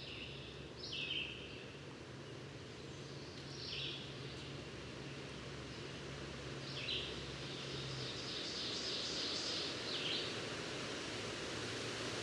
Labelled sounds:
Ovenbird (Seiurus aurocapilla)